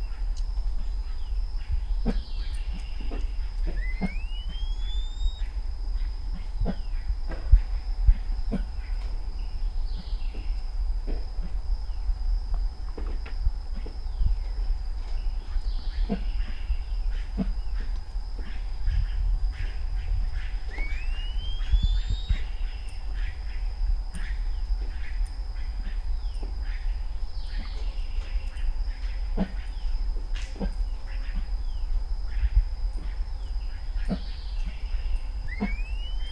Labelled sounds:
Black-fronted Piping Guan (Pipile jacutinga)
- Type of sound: call